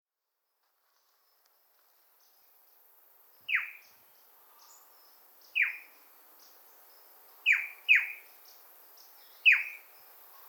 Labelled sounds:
Black-chested Jay (Cyanocorax affinis)
- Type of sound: call
- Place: Volcán, Bugaba, Provincia de Chiriquí, Panama
- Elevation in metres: 1400
- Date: 2023-12-08 11:24